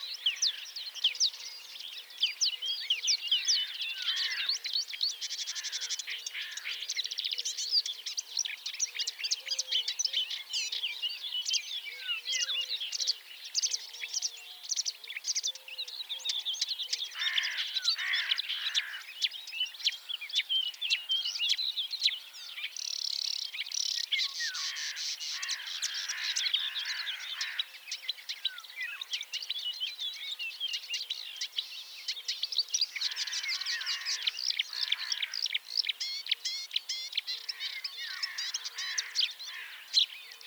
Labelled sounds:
Marsh Warbler (Acrocephalus palustris)